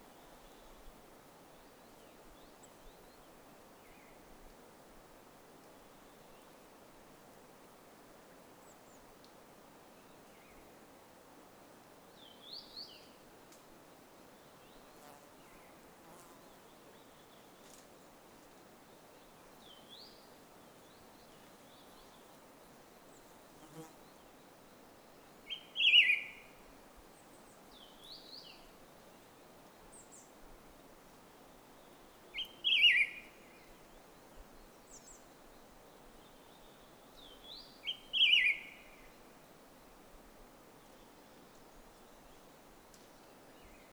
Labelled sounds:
White-whiskered Laughingthrush (Trochalopteron morrisonianum)